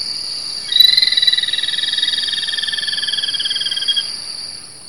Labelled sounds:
Rufous-faced Crake (Laterallus xenopterus)
- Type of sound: alarm call
- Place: Goiânia, Goiânia, Goiás, Brazil
- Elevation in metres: 700
- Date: 2017-03-17 06:30
- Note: Aves isoladas em áreas inundáveis de app dentro do setor Jaó. Reserva de mata palúdica proximo ao Rio Meia Ponte